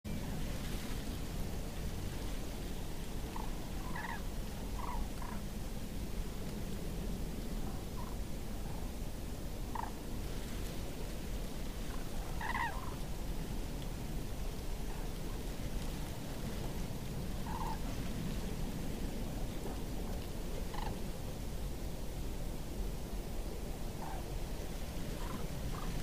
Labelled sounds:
Common Crane (Grus grus)
- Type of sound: flight call
- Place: doñana visitable, sevilla, andalucía, Spain
- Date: 2016-12-29